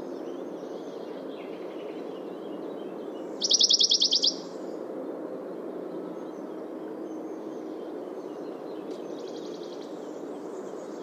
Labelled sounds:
Western Bonelli's Warbler (Phylloscopus bonelli)
- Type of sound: song